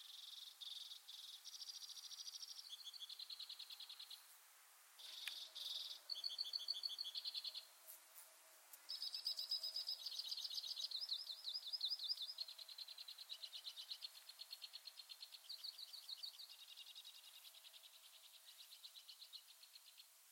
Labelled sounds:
Two-barred Crossbill (Loxia leucoptera)
- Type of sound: song